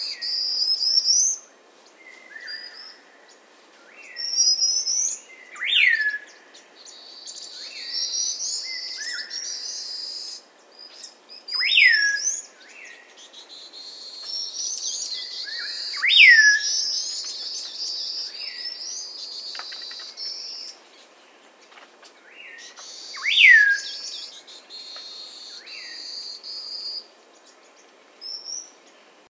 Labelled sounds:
Black-throated Parrotbill (Suthora nipalensis)